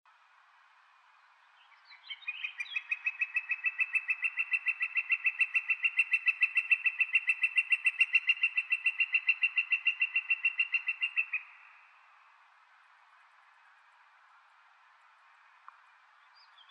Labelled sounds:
Northern Flicker (Colaptes auratus)
- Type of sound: song
- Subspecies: collaris
- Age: adult
- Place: Lamoille Canyon, Ruby Mountains, Nevada, United States
- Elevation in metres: 2700
- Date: 2018-06-11 07:46
- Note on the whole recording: singing from 7-8 m up on 20 m dead limber pine; loud stream